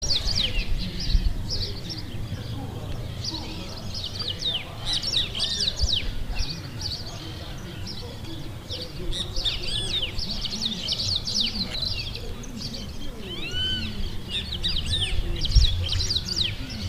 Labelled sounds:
Black-throated Saltator (Saltatricula atricollis)
- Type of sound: song
- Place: Diorama, Goiás, Brazil
- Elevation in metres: 500
- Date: 2023-07-29 08:26